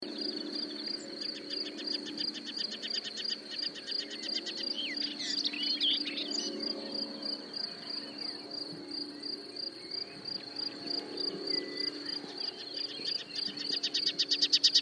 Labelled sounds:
Melodious Warbler (Hippolais polyglotta)
- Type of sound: song
- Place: Busalla, Città Metropolitana di Genova, Liguria, Italy
- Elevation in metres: 420
- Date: 2017-06-02 08:30